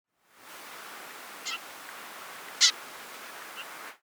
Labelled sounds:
Trumpeter Finch (Bucanetes githagineus)
- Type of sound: call
- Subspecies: zedlitzi
- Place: Gleb Jdiane, Western Sahara, Morocco
- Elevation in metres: 65
- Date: 2014-03-04 11:00